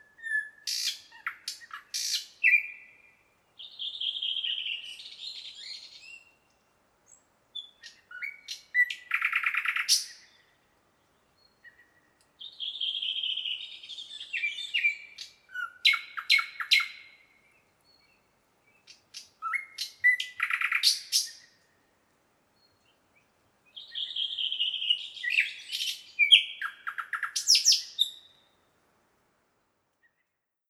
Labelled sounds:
Thrush Nightingale (Luscinia luscinia)
- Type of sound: song